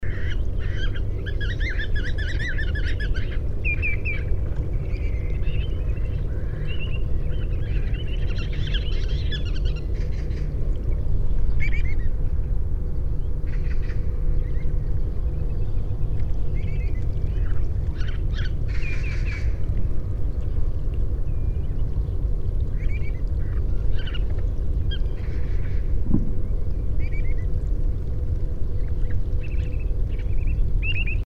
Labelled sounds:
Black-tailed Godwit (Limosa limosa)
- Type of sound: call
- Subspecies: melanuroides
- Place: Yangkou, Rudong, China
- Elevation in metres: 0
- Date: 2015-05-08 10:00